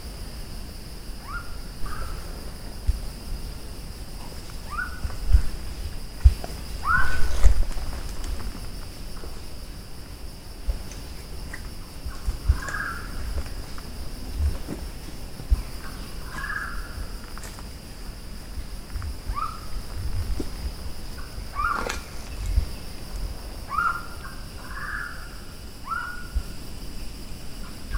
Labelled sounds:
Whitehead's Trogon (Harpactes whiteheadi)
- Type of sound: call, song
- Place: Mempening Trail, Mount Kinabalu, Sabah, Borneo, Malaysia
- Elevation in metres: 1700
- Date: 2018-02-28 15:00